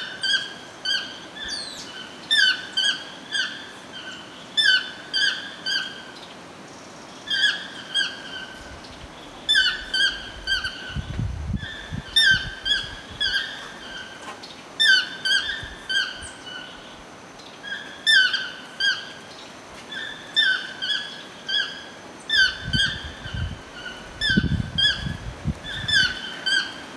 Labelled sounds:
Yellow-throated Toucan (Ramphastos ambiguus)
- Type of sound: song